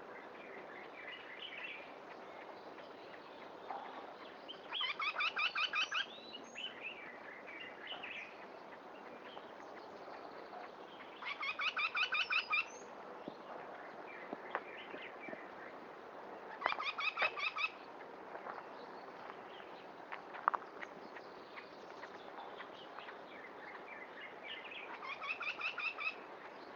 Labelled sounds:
Red-throated Wryneck (Jynx ruficollis)
- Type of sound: call